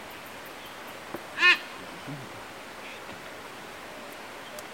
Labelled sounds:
Silvery-cheeked Hornbill (Bycanistes brevis)
- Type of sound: call, flight call
- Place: Karatu, Arusha Region, Tanzania
- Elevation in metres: 1000
- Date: 2018-06-09 15:00